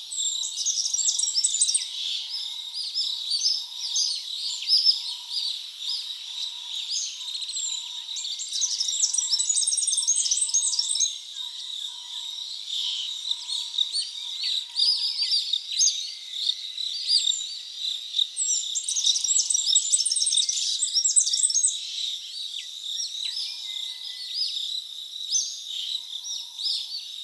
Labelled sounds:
Alpine Swift (Tachymarptis melba)
- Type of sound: flight call